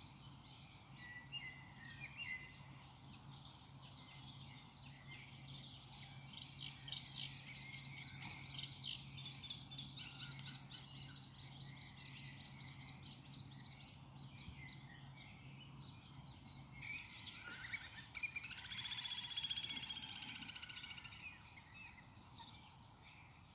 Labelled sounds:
Little Grebe (Tachybaptus ruficollis)
- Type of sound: begging call